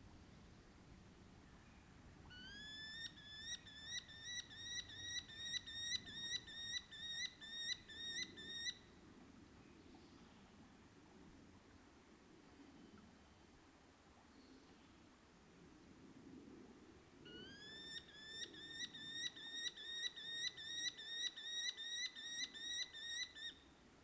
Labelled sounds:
Merlin (Falco columbarius)
- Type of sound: call